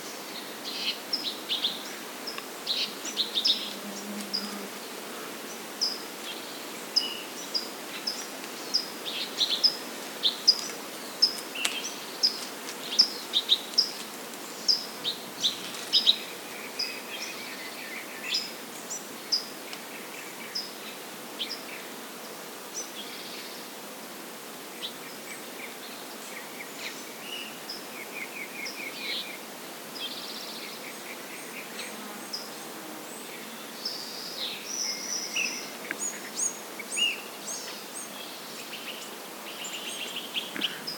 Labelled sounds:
Bewick's Wren (Thryomanes bewickii)
- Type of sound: call, song
- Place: Rubio Canyon, Altadena, San Gabriel Mountains, Los Angeles County, California, United States
- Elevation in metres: 550
- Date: 2020-05-02 10:43
- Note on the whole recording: Recorded in a deep canyon bottom with coast and canyon live oak; California bay; bigleaf maple; white alder; and chaparral. Equipment: Sony PCM-M10 and a Sennheiser ME67. Edits: normalized to -3 dB